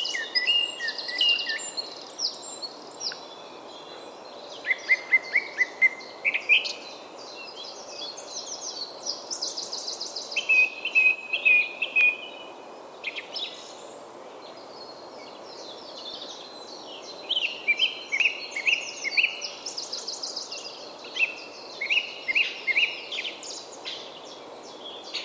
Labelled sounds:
Song Thrush (Turdus philomelos)
- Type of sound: song